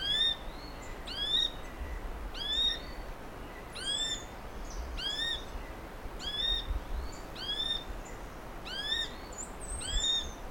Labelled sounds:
Rufous Spinetail (Synallaxis unirufa)
- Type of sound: song